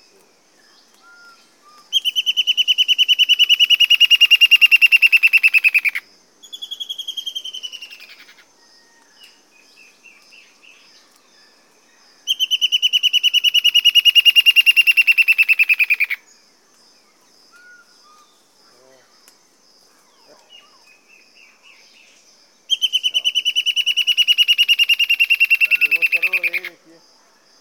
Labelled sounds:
White-browed Antbird (Myrmoborus leucophrys)
- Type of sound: song